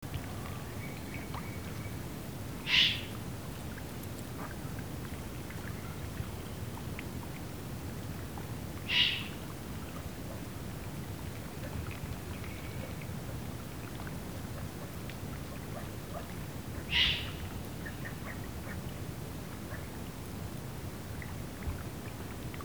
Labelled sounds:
Eurasian Eagle-Owl (Bubo bubo)
- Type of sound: begging call
- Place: Aranuelo (near Serrejón), Cáceres, Extremadura, Spain
- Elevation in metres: 300
- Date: 1994-05-06 22:00